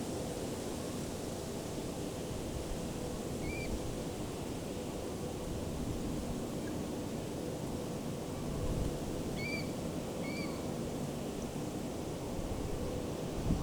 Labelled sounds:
Little Grebe (Tachybaptus ruficollis)
- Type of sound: nocturnal flight call
- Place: Moeskroen, Henegouwen, Waals Gewest, Belgium
- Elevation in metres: 30
- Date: 2020-04-20 23:21